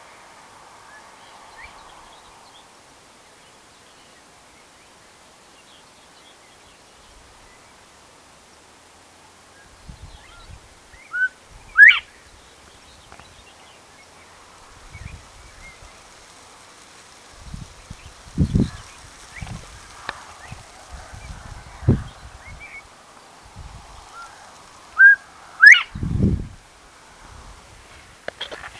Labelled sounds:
Northern Bobwhite (Colinus virginianus)
- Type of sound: song